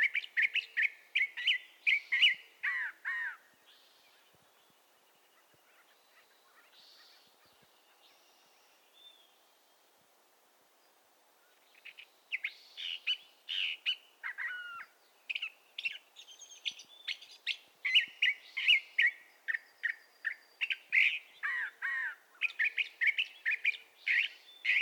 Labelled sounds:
California Thrasher (Toxostoma redivivum)
- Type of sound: song